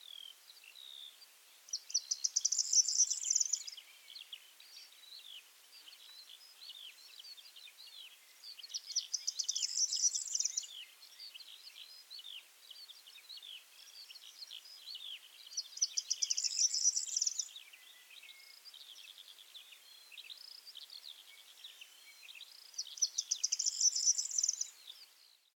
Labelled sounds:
Corn Bunting (Emberiza calandra)
- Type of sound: song